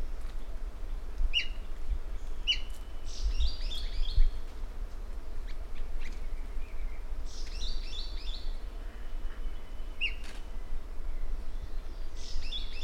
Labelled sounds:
Ferruginous Antbird (Drymophila ferruginea)
- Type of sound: call